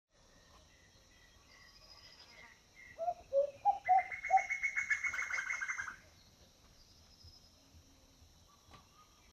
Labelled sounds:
Common Cuckoo (Cuculus canorus)
- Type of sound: call
- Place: 20th Mile, Pedong, West Bengal, India
- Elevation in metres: 1700
- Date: 2016-06-01 08:00